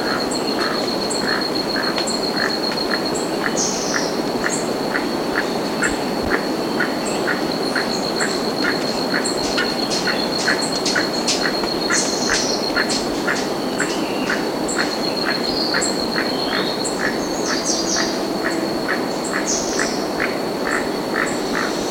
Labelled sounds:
White-throated Toucanet (Aulacorhynchus albivitta)
- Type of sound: song